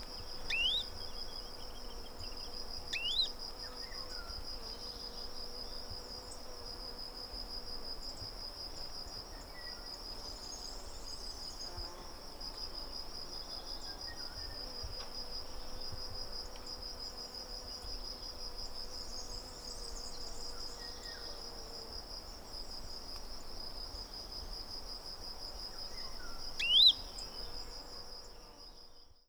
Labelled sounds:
Western Bonelli's Warbler (Phylloscopus bonelli)
- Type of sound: call